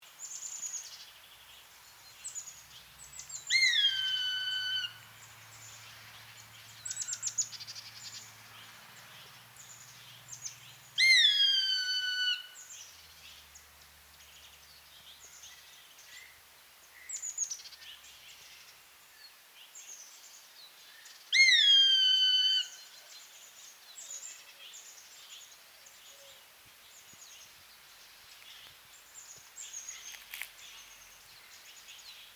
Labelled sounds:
Grey Hawk (Buteo plagiatus)
- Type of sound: call
- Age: adult
- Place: Madera Canyon, Santa Cruz Co., Arizona, United States
- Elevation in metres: 1500
- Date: 2019-07-21 11:00
- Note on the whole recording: About 40m away in oak/juniper woodland